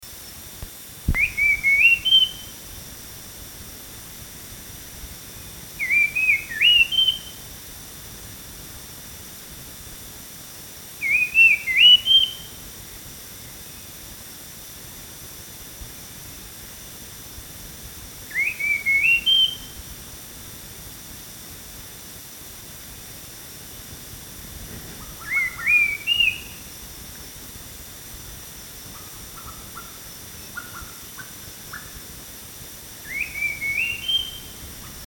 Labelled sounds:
Sulawesi Babbler (Pellorneum celebense)
- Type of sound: song
- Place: Dumoga Bone (Bogani Nani Wartabone) National Park, North Sulawesi, Indonesia
- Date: 1995-08-30